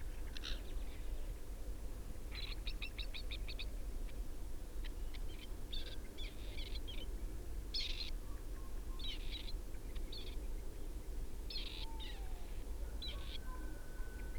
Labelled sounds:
Grey Partridge (Perdix perdix)